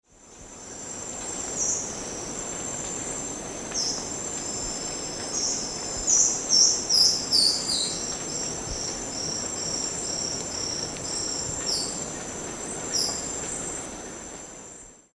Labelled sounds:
White-whiskered Hermit (Phaethornis yaruqui)
- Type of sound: call, flight call, flight calls, perch calls
- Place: Esmeraldas: Awacachi Biological Corridor, Río Bogotá area, Ecuador
- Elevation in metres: 100